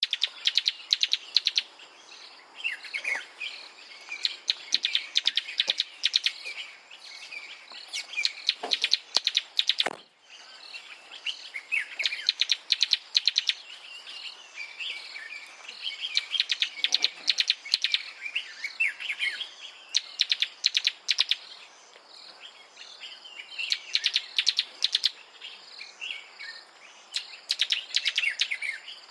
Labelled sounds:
Grey-backed Camaroptera (Camaroptera brevicaudata)
- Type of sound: call
- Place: Tutume, Central District, Botswana
- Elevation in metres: 950
- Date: 2016-12-10 07:00
- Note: Staccatto-like call of the Grey-backed Camaroptera. Recorded from low scrubland in the early morning